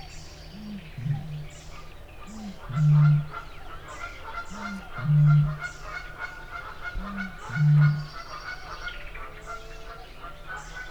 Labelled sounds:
Eurasian Bittern (Botaurus stellaris)
- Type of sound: song